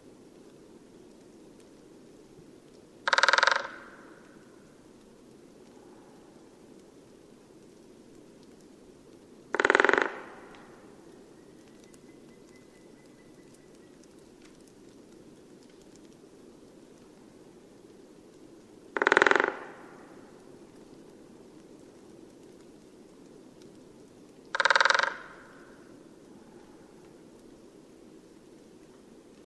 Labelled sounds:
Great Spotted Woodpecker (Dendrocopos major)
- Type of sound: drumming